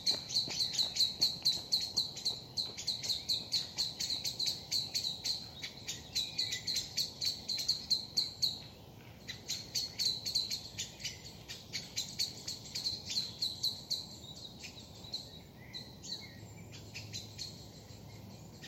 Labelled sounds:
Common Blackbird (Turdus merula)
- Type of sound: alarm call